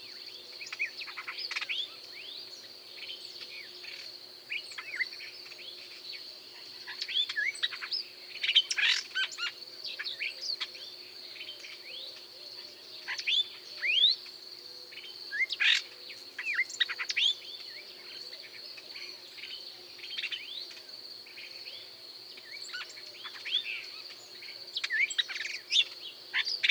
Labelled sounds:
Hooded Oriole (Icterus cucullatus)
- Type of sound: dawn song